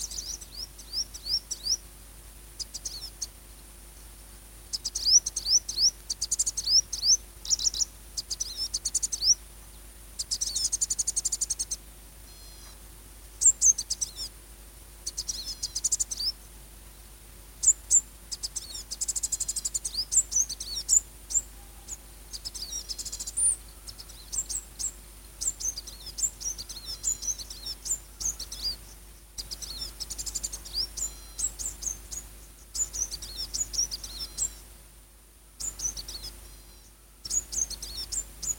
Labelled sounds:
Purple-rumped Sunbird (Leptocoma zeylonica)